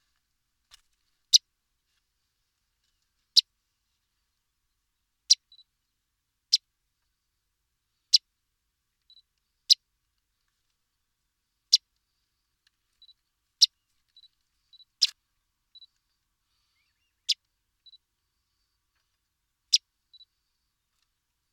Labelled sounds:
Mangrove Warbler (Setophaga petechia)
- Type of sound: call
- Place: Topolobampo, Ahome, Sinaloa, Mexico
- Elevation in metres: 0
- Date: 2020-01-08 08:30